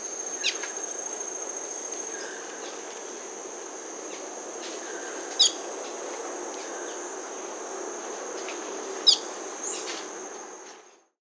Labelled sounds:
White-shouldered Tanager (Loriotus luctuosus)
- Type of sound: call
- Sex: male
- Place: Achiote Road, Colón Province, Panama
- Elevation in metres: 30
- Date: 2019-01-26 16:45